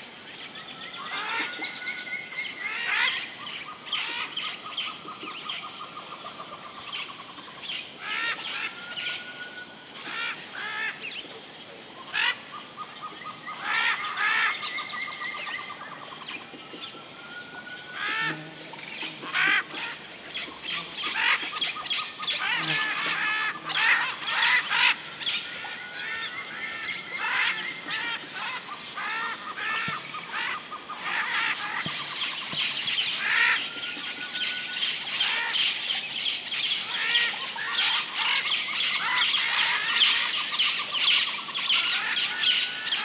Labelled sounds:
Blue-and-yellow Macaw (Ara ararauna)
- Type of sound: song